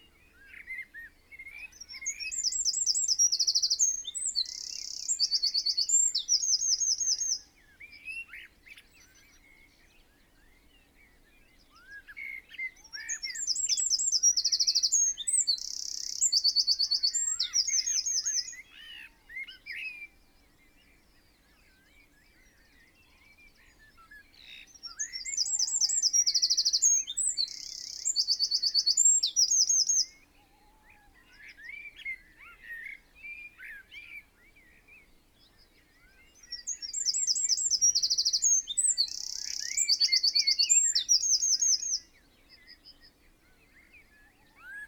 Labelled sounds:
Eurasian Wren (Troglodytes troglodytes)
- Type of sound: song